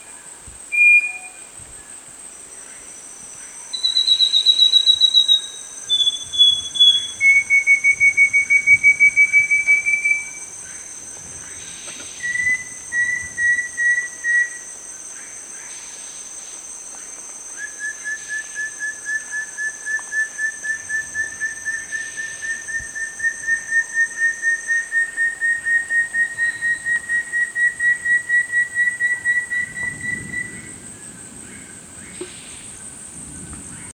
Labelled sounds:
Southern Nightingale-Wren (Microcerculus marginatus)
- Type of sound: song